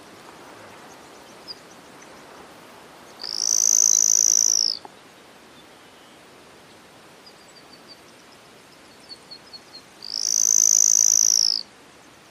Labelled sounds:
Bay-capped Wren-Spinetail (Spartonoica maluroides)
- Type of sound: song